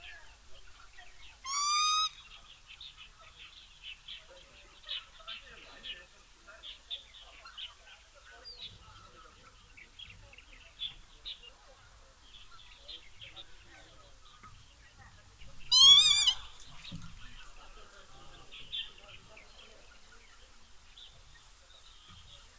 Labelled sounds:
Northern Lapwing (Vanellus vanellus)
- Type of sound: call